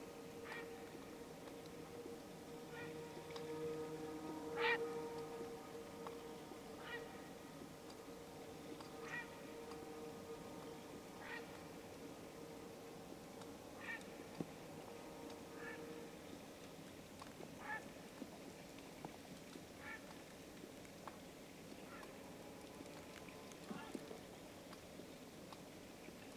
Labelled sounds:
Grey Heron (Ardea cinerea)
- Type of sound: nocturnal flight call